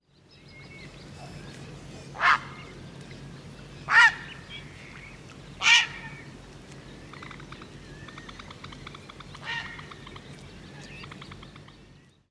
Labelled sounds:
Grey Heron (Ardea cinerea)
- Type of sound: flight call
- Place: Marjal dels Moros (Sagunt), Valencia, Comunidad Valenciana, Spain
- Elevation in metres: 0
- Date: 2020-06-23 06:42